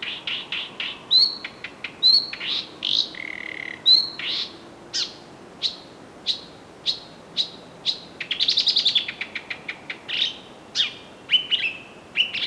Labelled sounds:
Marsh Warbler (Acrocephalus palustris)
- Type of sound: song